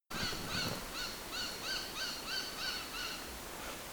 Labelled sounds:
Shelley's Greenbul (Arizelocichla masukuensis)
- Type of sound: call
- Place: Dibililo camp, Mafwemiro forest, Mpwapwa, Dodoma Region, Tanzania
- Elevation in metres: 1972
- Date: 2019-06-13 17:43